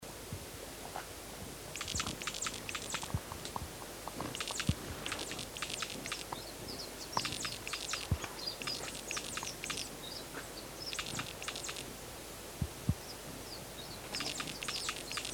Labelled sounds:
Tyrian Metaltail (Metallura tyrianthina)
- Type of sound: call
- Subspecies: quitensis
- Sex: male
- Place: Pichincha: Yanacocha, Volcán Pichincha, Ecuador
- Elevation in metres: 3500
- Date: 2005-02-22 11:30